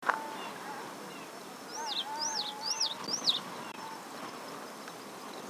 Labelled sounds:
Golden-breasted Bunting (Emberiza flaviventris)
- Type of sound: song
- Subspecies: kalaharica
- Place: Mokala National Park, South Africa
- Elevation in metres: 1300
- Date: 2013-01-22 12:00